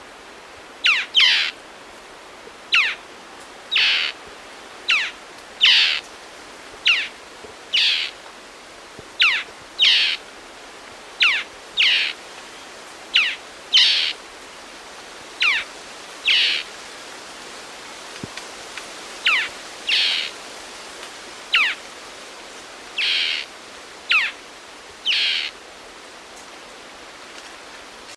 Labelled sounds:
Cherrie's Antwren (Myrmotherula cherriei)
- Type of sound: call